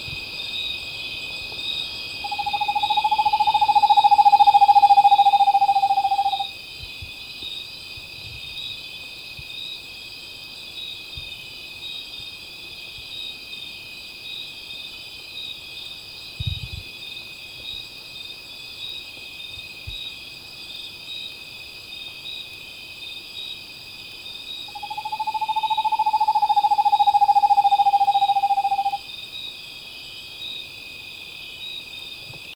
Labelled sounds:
Foothill Screech Owl (Megascops roraimae)
- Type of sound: song